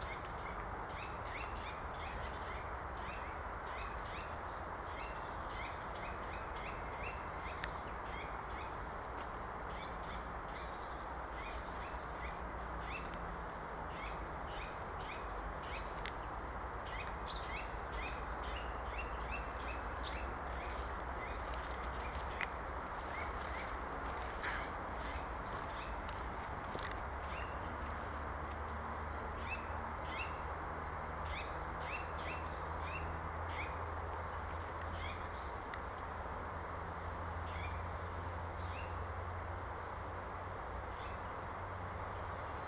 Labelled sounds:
Eurasian Nuthatch (Sitta europaea)